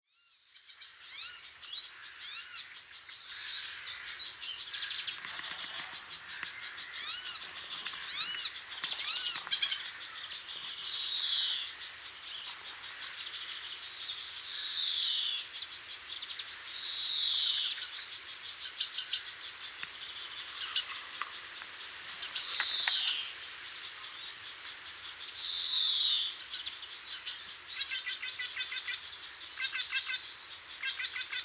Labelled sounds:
Icterine Warbler (Hippolais icterina)
- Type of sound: song
- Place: Werkendam, Land van Altena, Noord-Brabant, Netherlands
- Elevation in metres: 0
- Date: 2019-06-16 08:30